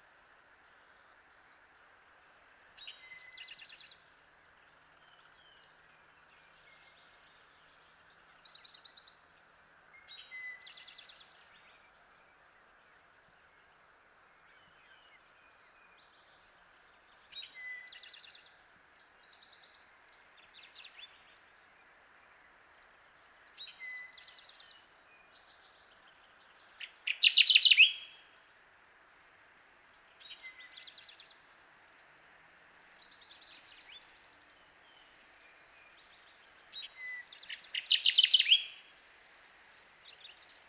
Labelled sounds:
Kirtland's Warbler (Setophaga kirtlandii)
- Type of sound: song